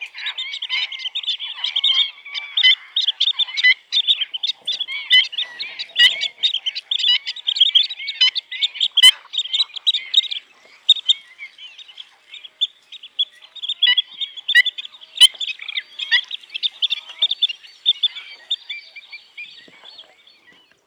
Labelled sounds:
Black-winged Stilt (Himantopus himantopus)
- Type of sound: call
- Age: juvenile
- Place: Vauvert, Gard, Occitanie, France
- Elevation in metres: 0
- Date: 2017-07-29 08:00